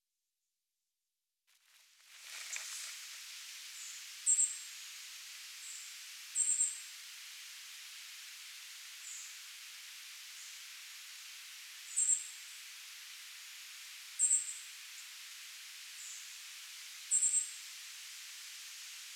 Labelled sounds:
Dark-sided Flycatcher (Muscicapa sibirica)
- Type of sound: call